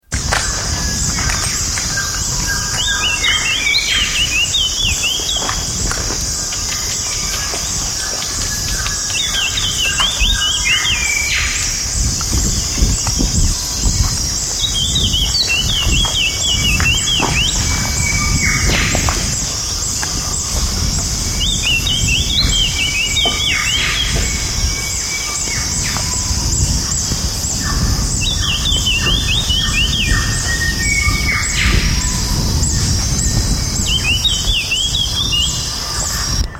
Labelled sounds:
Cream-throated White-eye (Zosterops atriceps)
- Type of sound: song
- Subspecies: fuscifrons
- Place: Kali Batu Putih, Halmahera, Indonesia
- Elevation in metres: 90
- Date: 1989-07-15 07:00